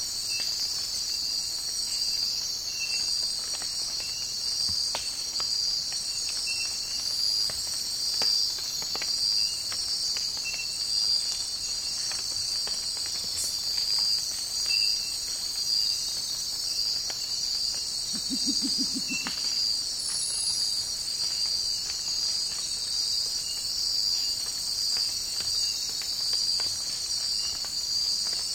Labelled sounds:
Spectacled Owl (Pulsatrix perspicillata)